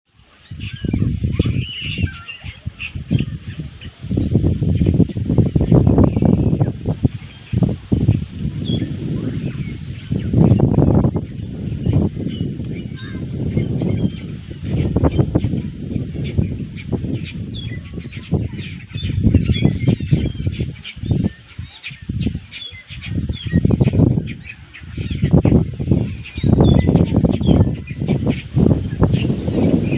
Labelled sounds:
Greater Blue-eared Starling (Lamprotornis chalybaeus)
- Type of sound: call, song
- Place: Mandegee farm, oloitoktok, Kenya
- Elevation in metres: 1500
- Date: 2020-08-25 12:47
- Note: several calling on a fruiting fig tree